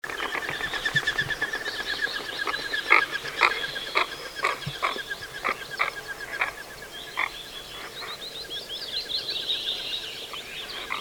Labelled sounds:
Common Goldeneye (Bucephala clangula)
- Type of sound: alarm call, flight call, , wingbeats
- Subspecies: clangula
- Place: Great Britain, Highland Council, Scotland, United Kingdom
- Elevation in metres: 240
- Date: 2020-04-28 09:13